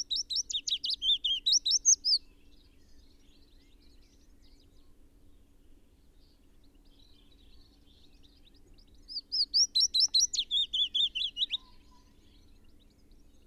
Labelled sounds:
Willow Warbler (Phylloscopus trochilus)
- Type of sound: song